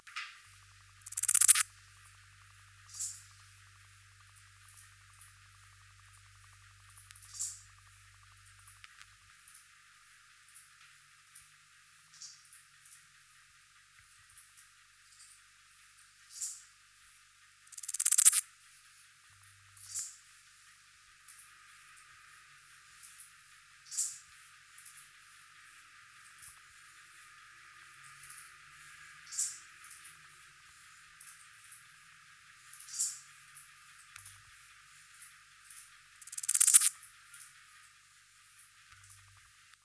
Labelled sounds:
Zapatero's Saddle Bush-cricket (Albarracinia zapaterii)
- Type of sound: calling song
- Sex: male
- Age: adult
- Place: Teruel, above Villaroya de los Pinares, Spain
- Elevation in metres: 1300
- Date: 1980-09-19
- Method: studio recording
- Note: Filename: edza8030.wav; tape no.: U21/80g